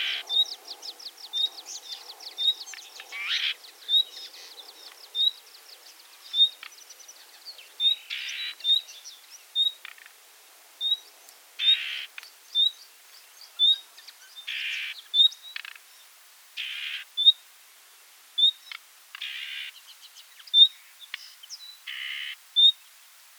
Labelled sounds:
Common Nightingale (Luscinia megarhynchos)